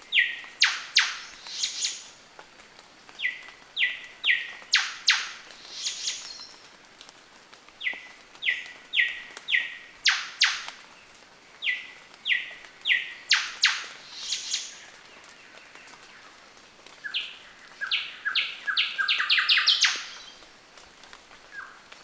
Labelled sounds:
Oriole Whistler (Pachycephala orioloides)
- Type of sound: song